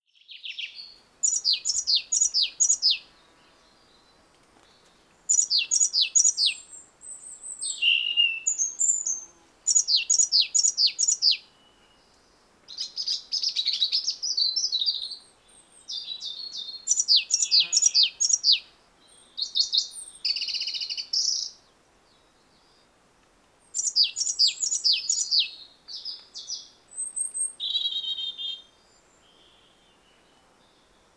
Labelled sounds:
African Blue Tit (Cyanistes teneriffae)
- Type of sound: song
- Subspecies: ultramarinus
- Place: Ain Draham, Jendouba, Tunisia
- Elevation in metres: 650
- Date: 2015-05-13 17:00